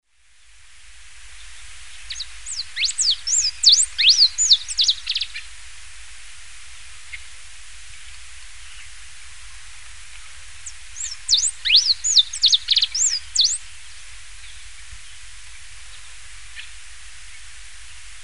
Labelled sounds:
Ringed Warbling Finch (Microspingus torquatus)
- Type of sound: song
- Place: Ruinas de Quilmes, Salta, Argentina
- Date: 1995-01-06